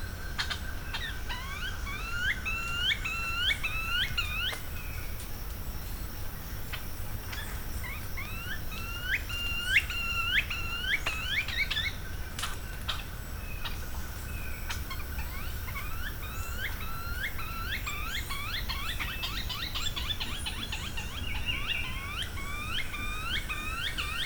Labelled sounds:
Northern Barred Woodcreeper (Dendrocolaptes sanctithomae)
- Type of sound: song